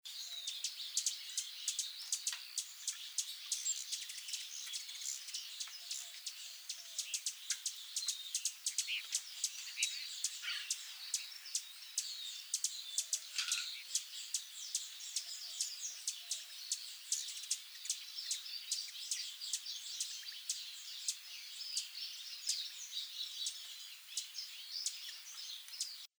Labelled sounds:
Allen's Hummingbird (Selasphorus sasin)
- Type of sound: call
- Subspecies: sasin
- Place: Portal, Arizona, United States
- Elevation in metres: 1400
- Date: 2011-07-10 13:14
- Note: adult male; rare fall migrant in this area; 2nd recording of this individual